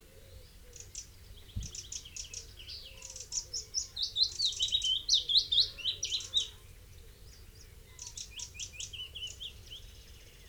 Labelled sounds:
Willow Warbler (Phylloscopus trochilus)
- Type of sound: call, song
- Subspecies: trochilus
- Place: Ryedale District, (near West Lutton), North Yorkshire, England, United Kingdom
- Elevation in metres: 100
- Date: 2020-04-12 06:04